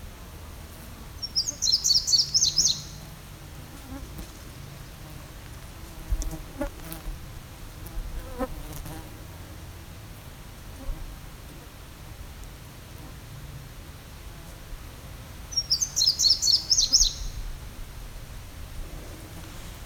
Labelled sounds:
Indigo Bunting (Passerina cyanea)
- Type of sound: song